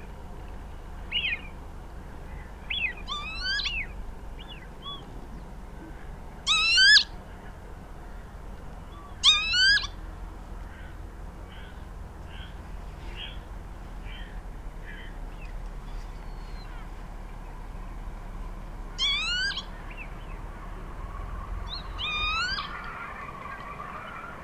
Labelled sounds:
Northern Lapwing (Vanellus vanellus)
- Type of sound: flight call